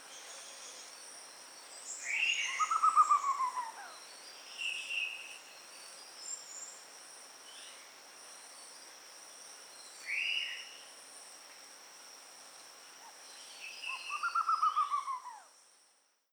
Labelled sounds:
Philippine Trogon (Harpactes ardens)
- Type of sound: song